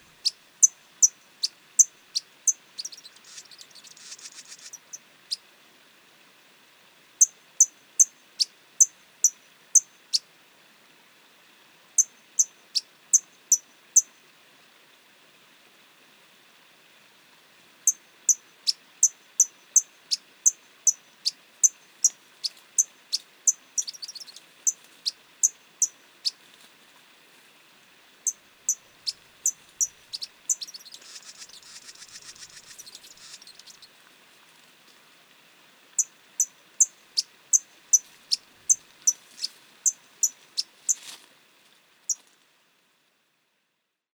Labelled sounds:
White-vented Violetear (Colibri serrirostris)
- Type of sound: canto